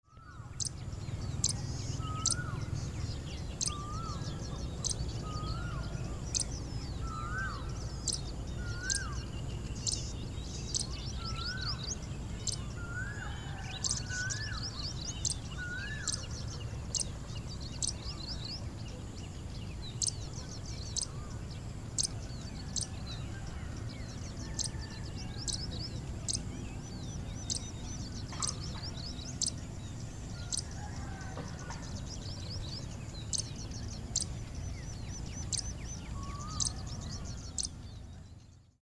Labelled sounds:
Zitting Cisticola (Cisticola juncidis)
- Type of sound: song
- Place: Mae Hia, Mueang Chiang Mai District, Chiang Mai, Thailand
- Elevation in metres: 340
- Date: 2013-04-21 08:05